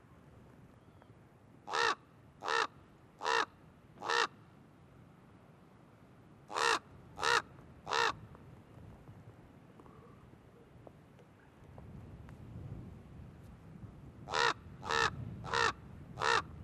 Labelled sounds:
Northern Raven (Corvus corax)
- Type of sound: call